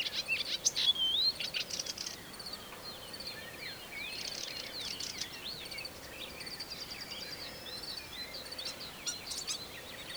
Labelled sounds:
Icterine Warbler (Hippolais icterina)
- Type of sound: song